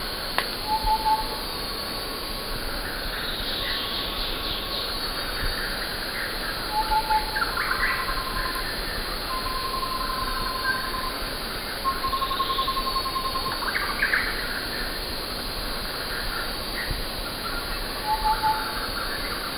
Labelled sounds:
East Coast Boubou (Laniarius sublacteus)
- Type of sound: song
- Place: Unguja Ukuu (western part of Jozani NP_rarely visited_includes birds from just outside the forest), Tanzania
- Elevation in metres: 35
- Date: 2021-01-24 09:32